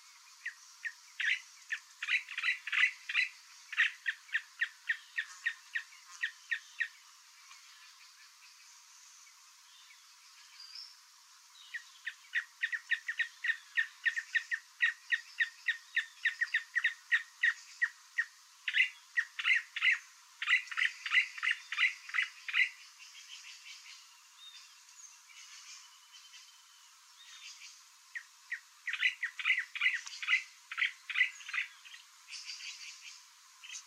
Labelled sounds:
Southern White-fringed Antwren (Formicivora grisea)